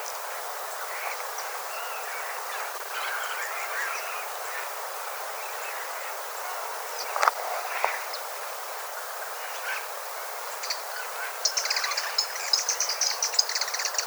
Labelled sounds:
Streak-fronted Thornbird (Phacellodomus striaticeps)